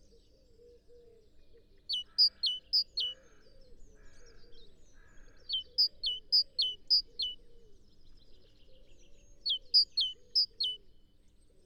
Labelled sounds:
Great Tit (Parus major)
- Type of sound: song